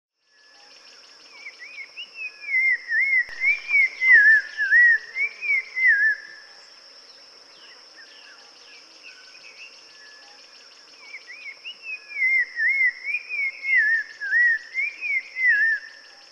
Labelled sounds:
Black-crowned Tchagra (Tchagra senegalus)
- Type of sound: song
- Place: Kawambwa area, Luapula province, Zambia
- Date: 2016-09-17 07:00